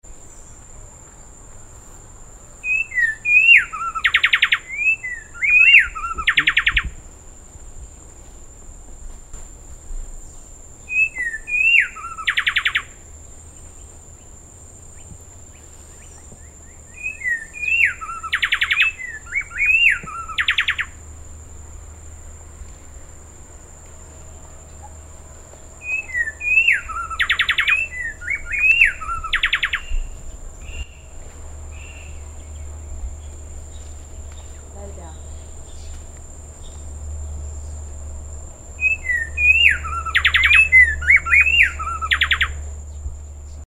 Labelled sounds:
Black-throated Wren (Pheugopedius atrogularis)
- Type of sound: song
- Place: La Tirimbina Lodge, Costa Rica
- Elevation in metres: 150
- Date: 2012-07-11